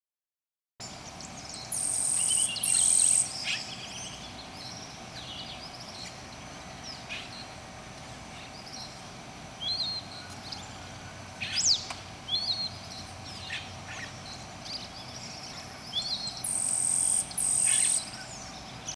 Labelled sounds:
Yellow-browed Sparrow (Ammodramus aurifrons)
- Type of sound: song
- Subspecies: aurifrons
- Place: Presidente Figueiredo, Amazonas, Brazil
- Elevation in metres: 180
- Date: 2016-08-29 06:30